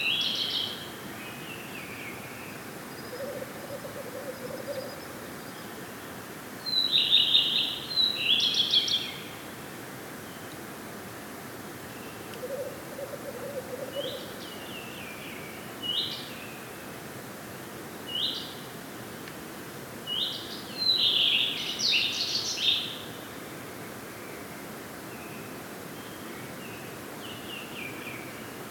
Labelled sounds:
Common Redstart (Phoenicurus phoenicurus)
- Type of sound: song